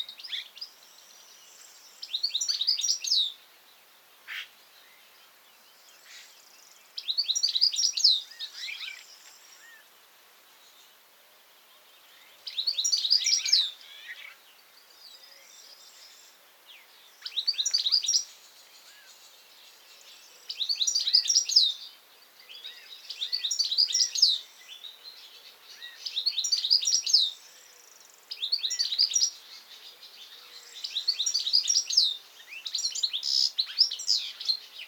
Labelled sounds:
European Goldfinch (Carduelis carduelis)